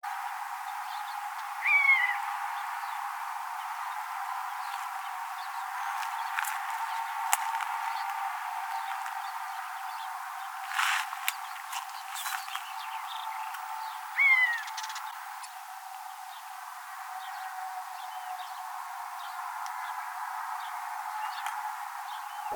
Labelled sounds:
Long-legged Buzzard (Buteo rufinus)
- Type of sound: call
- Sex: female
- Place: Yrgyz District, Aktobe, Kazakhstan
- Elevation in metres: 110
- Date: 2014-05-16 18:30